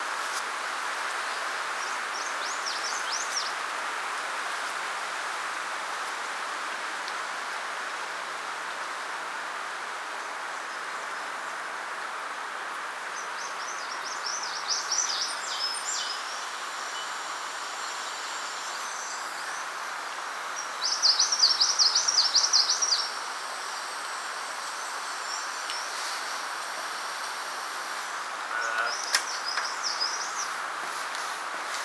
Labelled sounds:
Hartert's Leaf Warbler (Phylloscopus goodsoni)
- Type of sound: song
- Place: 金門斗門登山步道, Taiwan
- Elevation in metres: 40
- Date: 2021-01-01 9:14